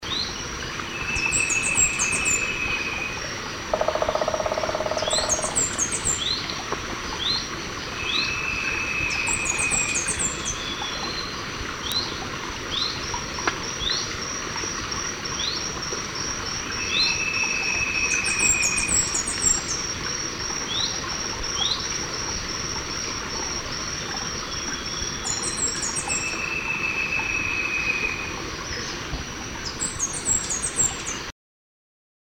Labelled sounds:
Orange-billed Sparrow (Arremon aurantiirostris)
- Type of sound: song
- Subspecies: occidentalis
- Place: Guayas: Río California, Ecuador
- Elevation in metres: 200
- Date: 1992-07-14 06:45